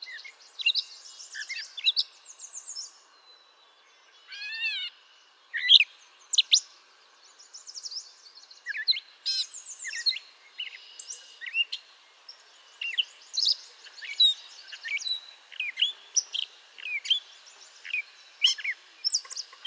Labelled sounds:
Grey Catbird (Dumetella carolinensis)
- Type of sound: song